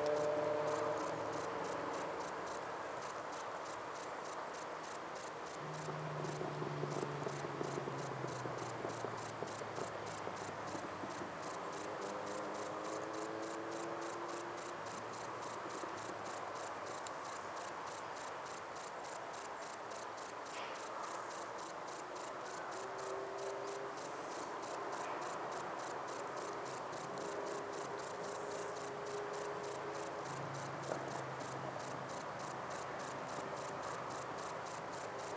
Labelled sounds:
Grey Bush-Cricket (Platycleis albopunctata)
- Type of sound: calling song